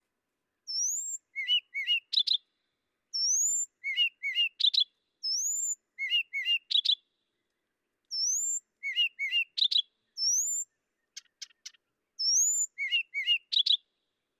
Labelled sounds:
Blyth's Reed Warbler (Acrocephalus dumetorum)
- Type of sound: song
- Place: Hjälstaviken, Enköping Municipality, Uppsala län, Sweden
- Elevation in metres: 0
- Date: 2021-06-08 23:50